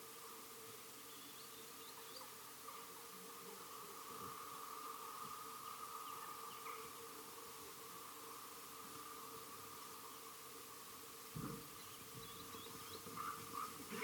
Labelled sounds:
Green Sandpiper (Tringa ochropus)
- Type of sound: flight call
- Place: Ireland, Bunmahon, County Waterford
- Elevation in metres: 10
- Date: 2020-06-17 22:30